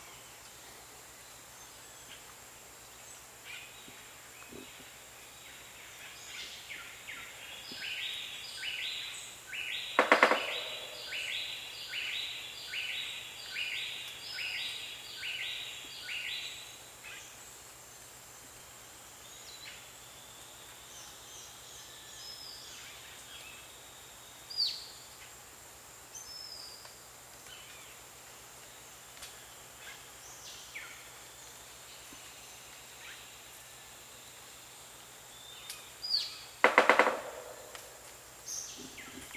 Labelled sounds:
Crimson-crested Woodpecker (Campephilus melanoleucos)
- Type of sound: drumming